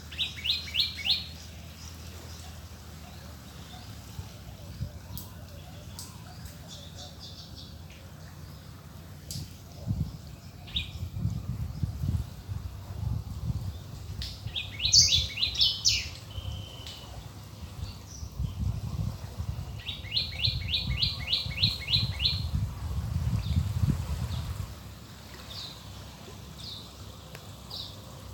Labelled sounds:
Broad-billed Flycatcher (Myiagra ruficollis)
- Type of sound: song
- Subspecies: mimikae
- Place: Nightcliff, Darwin Municipality, Northern Territory, Australia
- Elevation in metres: 10
- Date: 2022-04-09 07:55